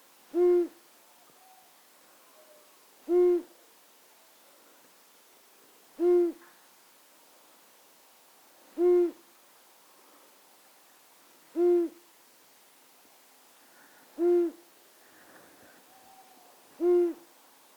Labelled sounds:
Long-eared Owl (Asio otus)
- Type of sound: song